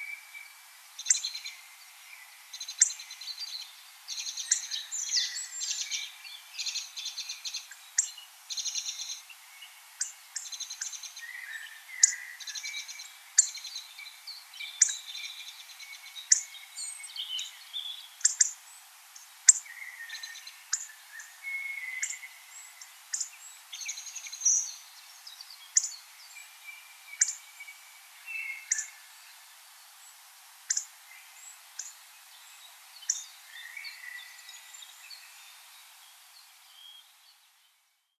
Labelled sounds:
Hawfinch (Coccothraustes coccothraustes)
- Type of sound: call